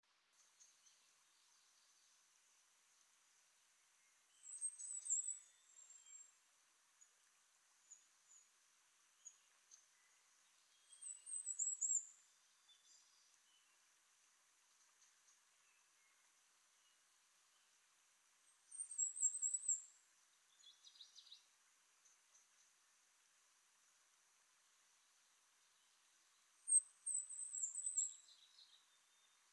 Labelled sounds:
Chestnut-crowned Warbler (Phylloscopus castaniceps)
- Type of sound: call, song
- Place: 酒壶坪, Hubei Province Shen Nongjia NR, China
- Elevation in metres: 2000
- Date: 2023-05-13 07:11